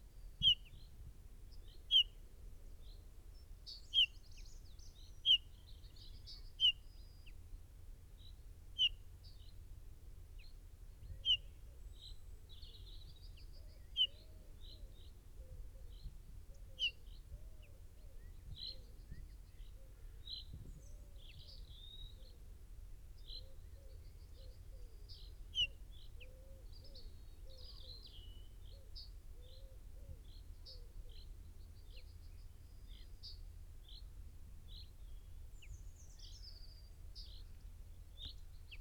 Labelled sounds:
Eurasian Bullfinch (Pyrrhula pyrrhula)
- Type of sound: call